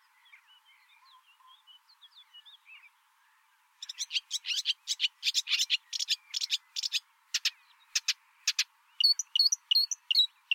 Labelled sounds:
Marsh Warbler (Acrocephalus palustris)
- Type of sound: song